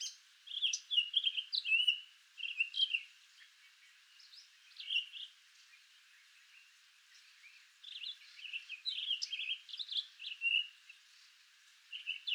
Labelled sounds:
Townsend's Solitaire (Myadestes townsendi)